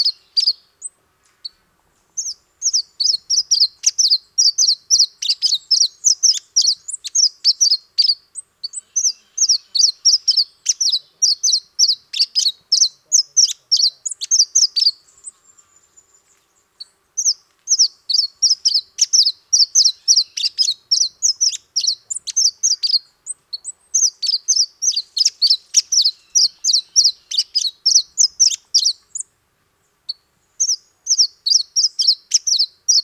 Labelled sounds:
Glossy Flowerpiercer (Diglossa lafresnayii)
- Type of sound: song